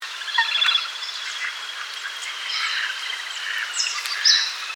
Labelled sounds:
Little Grebe (Tachybaptus ruficollis)
- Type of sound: call, song
- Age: adult
- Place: Parc Natural El Fondo d'Elx-Crevillent, Spain
- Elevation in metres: 0
- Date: 2023-04-22 07:00
- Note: Reed/tall grass in wetland area